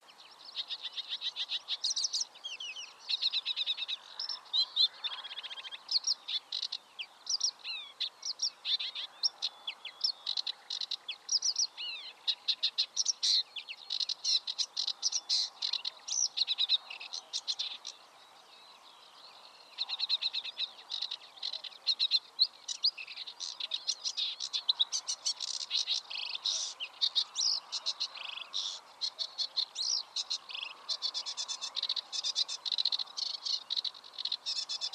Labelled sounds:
Sedge Warbler (Acrocephalus schoenobaenus)
- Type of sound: song
- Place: Ig, Municipality of Ig, Ljubljana, Slovenia
- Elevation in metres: 280
- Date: 2015-04-26 06:30